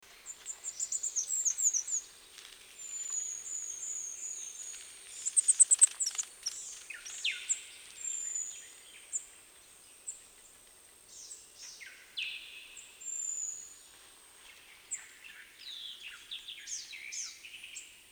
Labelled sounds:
Western Spindalis (Spindalis zena)
- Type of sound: song
- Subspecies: zena
- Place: Maiden Hair Coppice, North Andros, Bahamas
- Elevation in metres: 20
- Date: 2016-05-21 17:30
- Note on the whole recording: songs and calls from the male of a pair of birds moving high in tall, open pine forest